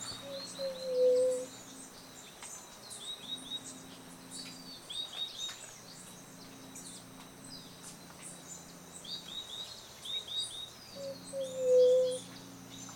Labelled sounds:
White-tipped Dove (Leptotila verreauxi)
- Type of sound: song
- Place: Alajuela, Provincia de Alajuela, Costa Rica
- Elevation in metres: 950
- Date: 2018-11-27 10:00
- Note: +10dB, ME66 + ZOOM H5